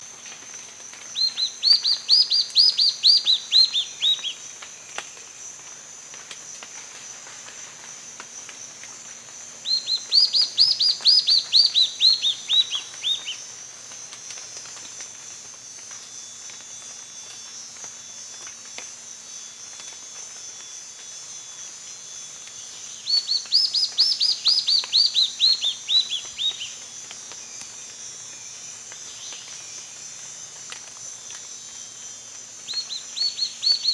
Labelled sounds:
Spot-backed Antbird (Hylophylax naevius)
- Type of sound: song
- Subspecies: naevius
- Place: Km 67 area, Bolivar, Venezuela
- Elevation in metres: 100
- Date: 2002-08-03 06:30
- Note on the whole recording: ID certainty 100%. (Archiv. tape 158 side B track 23 seq. C)